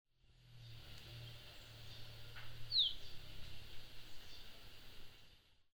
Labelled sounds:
Olive Warbler (Peucedramus taeniatus)
- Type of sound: call
- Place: Río Chiquito (Hotel El Pital Highland), Honduras
- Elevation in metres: 2300
- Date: 2016-12-27 17:00